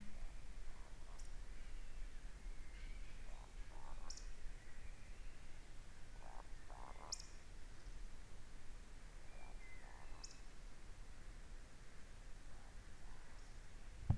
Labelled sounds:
Eurasian Woodcock (Scolopax rusticola)
- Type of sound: song
- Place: Reserva Florestal dos Viveiros da Falca, Angra do Heroísmo, Azores, Portugal
- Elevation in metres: 480
- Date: 2022-05-06 21:22